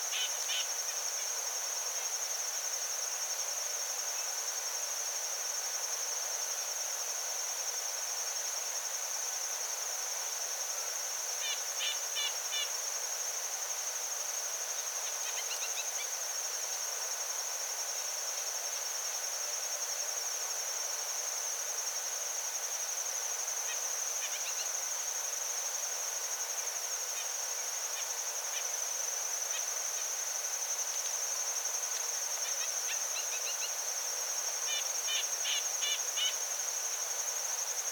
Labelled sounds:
Red-breasted Nuthatch (Sitta canadensis)